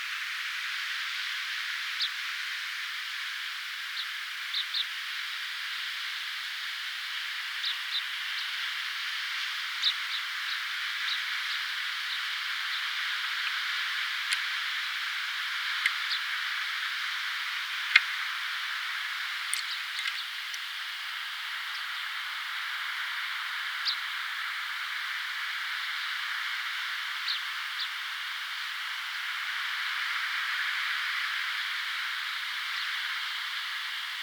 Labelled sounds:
Richard's Pipit (Anthus richardi)
- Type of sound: call